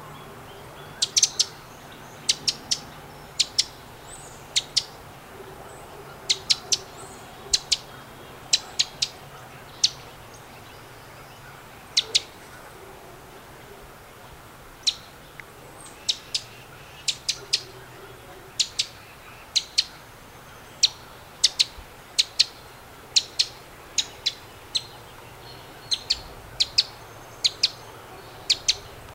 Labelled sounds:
Winter Wren (Troglodytes hiemalis)
- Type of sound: call
- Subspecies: pullus
- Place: Kyker Bottoms Wildlife Refuge, Maryville, Tennessee, United States
- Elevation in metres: 200
- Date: 2011-11-02
- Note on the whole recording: calling from low grasses on the verge of a creek, responce to playback of XC89715